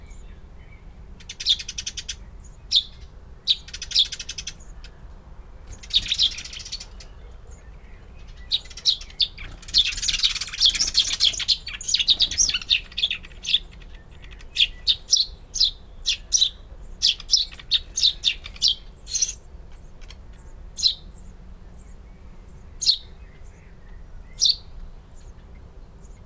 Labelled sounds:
Eurasian Tree Sparrow (Passer montanus)
- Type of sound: call, song
- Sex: male
- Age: adult
- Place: Dahme-Spreewald (near Königs Wusterhausen), Brandenburg, Germany
- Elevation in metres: 40
- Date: 2020-06-09 18:54
- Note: courtship on a nesting box (femaile inside), also wing noise